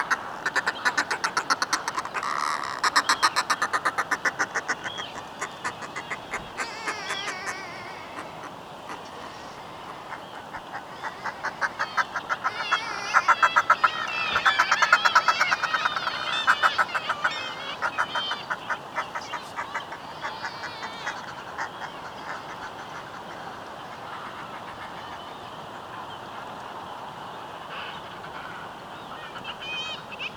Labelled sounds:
Northern Fulmar (Fulmarus glacialis)
- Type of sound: call
- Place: Arnarstapi, Western Region, Iceland
- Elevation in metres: 10
- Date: 2018-07-14 11:00